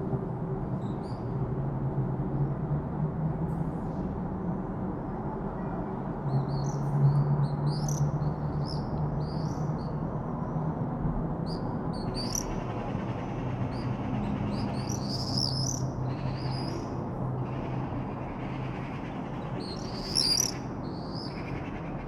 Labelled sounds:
Common Swift (Apus apus)
- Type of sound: call
- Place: L'vivs'ka city council (near L'viv), Lviv Oblast, Ukraine
- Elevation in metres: 340
- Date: 2023-07-04 21:30